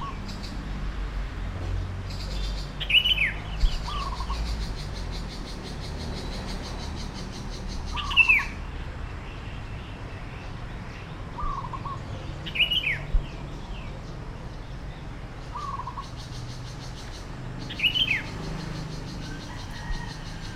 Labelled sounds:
Sooty-headed Bulbul (Pycnonotus aurigaster)
- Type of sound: song